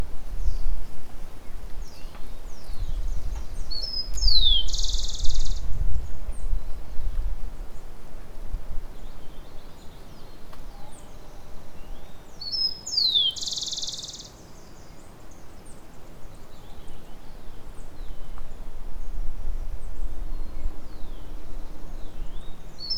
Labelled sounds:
Rufous-collared Sparrow (Zonotrichia capensis)
- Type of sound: song
- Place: Reserva San Rafael, Vereda La Aguadita, Fusafasugá, Cundinamarca, Colombia
- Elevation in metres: 2000
- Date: 2015-05-09 13:57
- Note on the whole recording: One bird singing perched in a shrub. Distance: 10 m to mic. ID accurancy: 100%. Habitat: Pasture with shrubs. Code: 150509_2405. TASCAM DR 100 MKII with internal mic